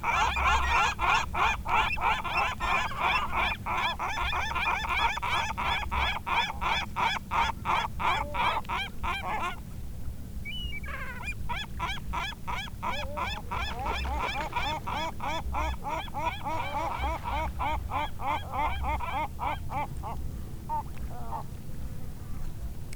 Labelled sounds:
Yellow-footed Gull (Larus livens)
- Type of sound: call